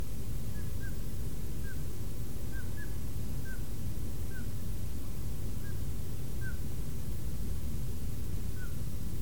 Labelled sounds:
Common Scoter (Melanitta nigra)
- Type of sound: flight call, nocturnal flight call
- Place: Great Britain (near Hunmanby), North Yorkshire, England, United Kingdom
- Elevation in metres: 60
- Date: 2021-04-13 00:01